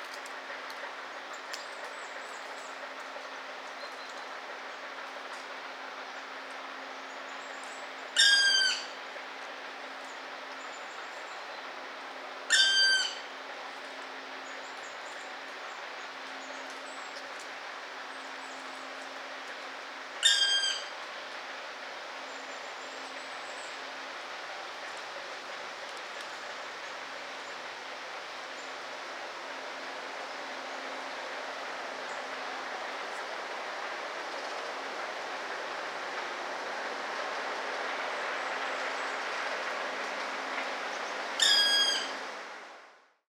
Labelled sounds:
Black Woodpecker (Dryocopus martius)
- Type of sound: call